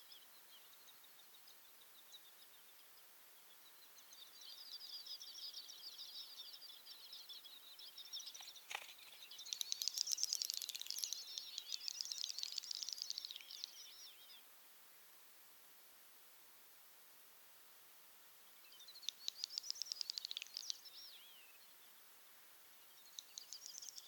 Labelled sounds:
Great Snipe (Gallinago media)
- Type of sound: song